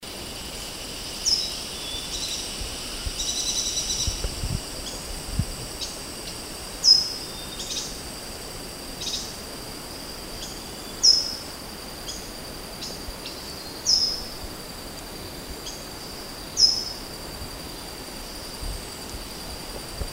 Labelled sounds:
Chestnut-crested Yuhina (Staphida everetti)
- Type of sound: song?
- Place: Mount Kinabalu, Silau Silau Trail, Sabah, Borneo, Malaysia
- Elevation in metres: 1700
- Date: 2009-08-13
- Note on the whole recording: Birds not seen but low in bamboo and brush on a slope next to the road up to the power station